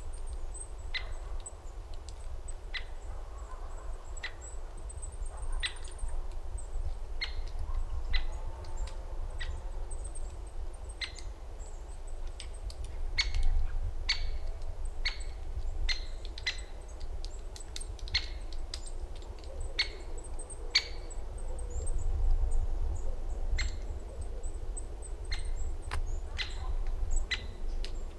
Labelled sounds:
Great Spotted Woodpecker (Dendrocopos major)